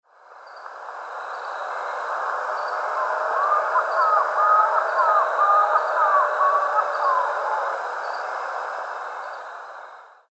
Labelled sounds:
Giant Snipe (Gallinago undulata)
- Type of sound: song
- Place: PN San Rafael-Di Tore, Itapua, Paraguay
- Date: 2000-07-29